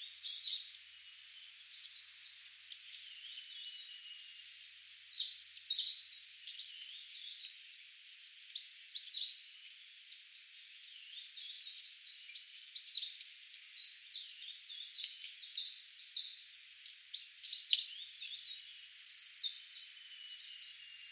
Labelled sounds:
Davison's Leaf Warbler (Phylloscopus intensior)
- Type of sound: song